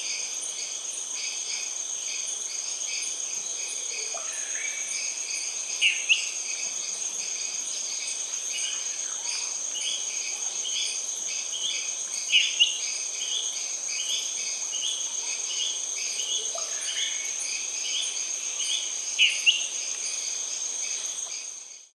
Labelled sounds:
Dwarf Tyrant-Manakin (Tyranneutes stolzmanni)
- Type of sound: song